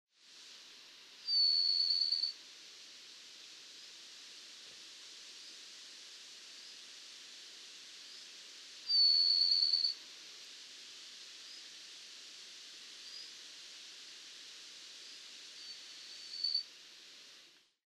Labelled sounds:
White-capped Redstart (Phoenicurus leucocephalus)